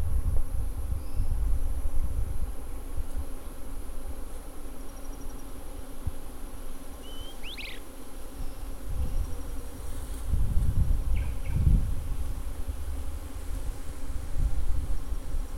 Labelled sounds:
Long-tailed Tyrant (Colonia colonus)
- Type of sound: song